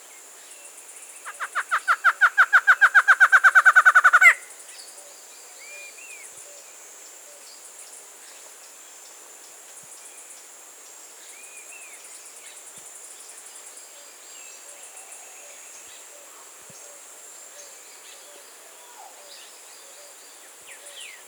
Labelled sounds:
Barred Antshrike (Thamnophilus doliatus)
- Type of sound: song
- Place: Mana Dulce, Cundinamarca, Colombia
- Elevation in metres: 380
- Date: 2020-05-20 09:30